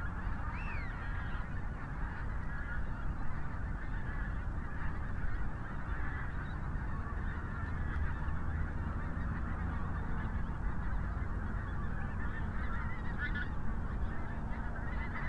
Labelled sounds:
Pink-footed Goose (Anser brachyrhynchus)